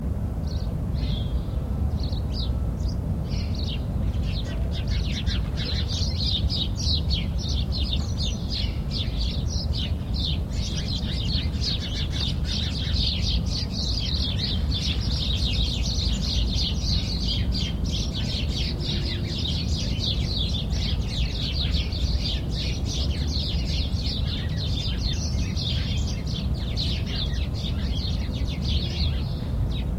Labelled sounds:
House Sparrow (Passer domesticus)
- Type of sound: call
- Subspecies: indicus
- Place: Al Ain, Eastern Region, Abu Dhabi, United Arab Emirates
- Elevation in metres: 1000
- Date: 2017-01-31 07:00